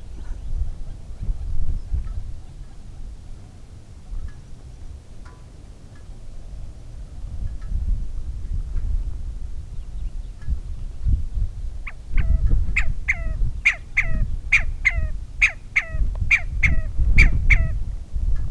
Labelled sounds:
Scaled Quail (Callipepla squamata)
- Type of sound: song